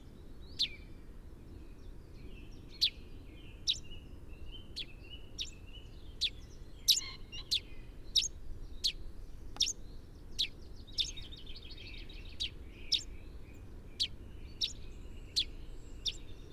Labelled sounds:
Eurasian Tree Sparrow (Passer montanus)
- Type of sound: call